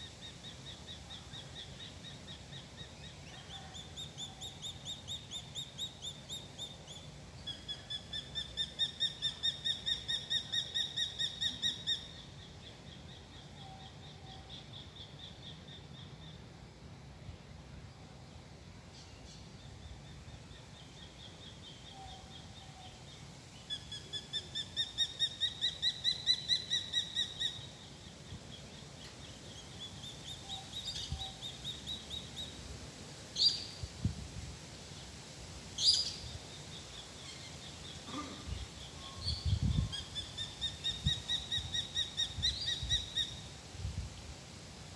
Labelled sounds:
Brown Goshawk (Accipiter fasciatus)
- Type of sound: call